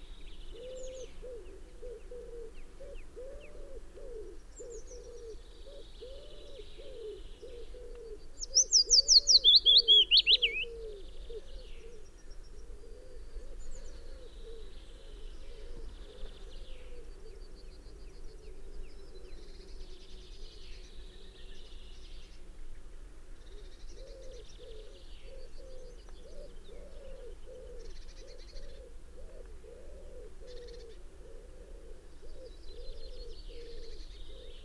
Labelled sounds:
Willow Warbler (Phylloscopus trochilus)
- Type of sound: song